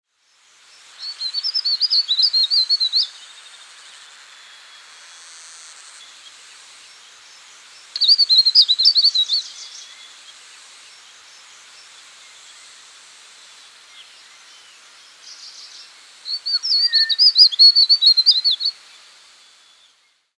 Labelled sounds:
Verditer Flycatcher (Eumyias thalassinus)
- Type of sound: song
- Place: Mongar, Bhutan
- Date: 2002-04-17